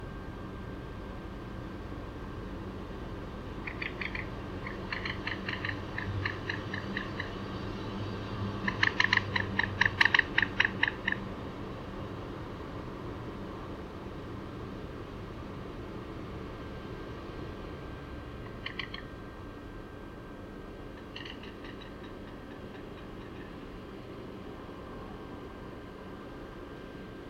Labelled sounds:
Common Moorhen (Gallinula chloropus)
- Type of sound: nocturnal flight call
- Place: Plaça Vila VNG - Catalunya, Spain
- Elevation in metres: 20
- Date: 2021-04-23 03:28